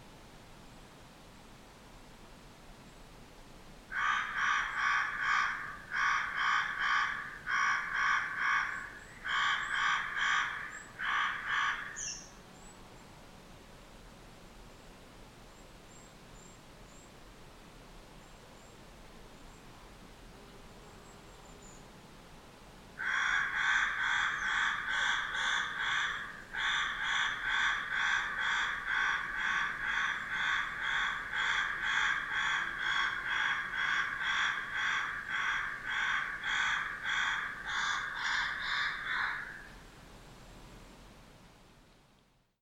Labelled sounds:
Spotted Nutcracker (Nucifraga caryocatactes)
- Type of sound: call